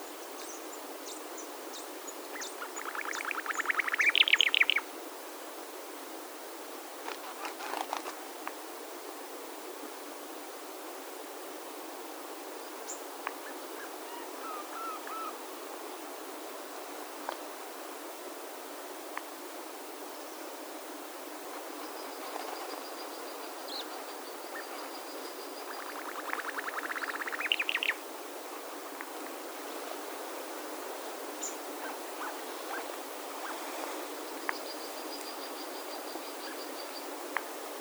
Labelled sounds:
Tit-like Dacnis (Xenodacnis parina)
- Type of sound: song
- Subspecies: parina
- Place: Above Chilifruta, Junin dept., Peru
- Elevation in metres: 3700
- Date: 2008-06-17 09:30
- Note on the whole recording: Probably natural songs from one of three individuals foraging in Gynoxys treeline shrub woodland by jalca